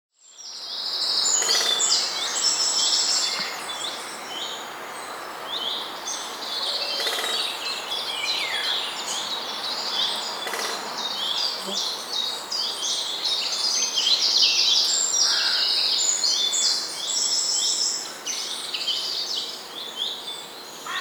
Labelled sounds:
Great Spotted Woodpecker (Dendrocopos major)
- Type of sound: drumming
- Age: adult
- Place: Bonfol, Porrentruy, Jura, Switzerland
- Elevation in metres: 440
- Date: 2020-05-22 07:14